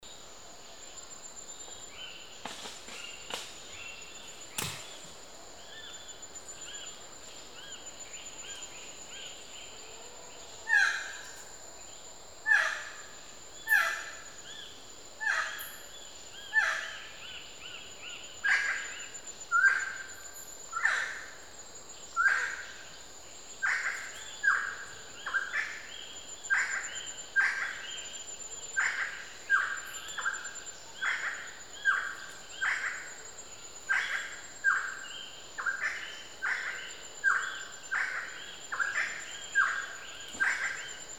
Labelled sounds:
Helmeted Friarbird (Philemon buceroides)
- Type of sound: call
- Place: Daintree National Park, Queensland, Australia
- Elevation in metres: 100
- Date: 2014-01-03 06:00
- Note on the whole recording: Recorded at the bottom ridge of Mount Sorrow. Microphone left in the forest (lowland tropical rainforest) in the pre-dawn and retrieved a few hours later. This is an excerpt from when the dawn chorus just started to begin